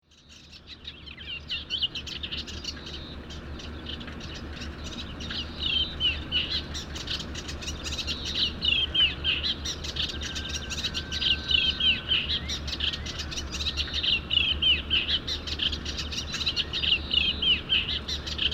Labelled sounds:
Eastern Olivaceous Warbler (Iduna pallida)
- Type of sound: song
- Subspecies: elaeica
- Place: Göksü delta, Turkey
- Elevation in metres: 0
- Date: 2007-05-21 05:30